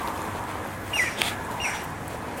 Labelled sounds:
Striated Heron (Butorides striata)
- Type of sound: alarm call, flight call
- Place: El Gouna, Hurghada, Qesm Hurghada, Red Sea Governorate, Egypt
- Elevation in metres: 10
- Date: 2017-03-05 13:00